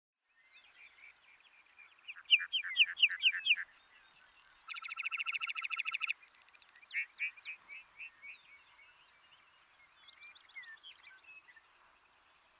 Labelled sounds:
Lark Bunting (Calamospiza melanocorys)
- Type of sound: song
- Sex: male
- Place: Henry Road by Wyoming state line, Harrison, Nebraska, United States
- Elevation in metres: 1400
- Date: 2013-05-19 07:21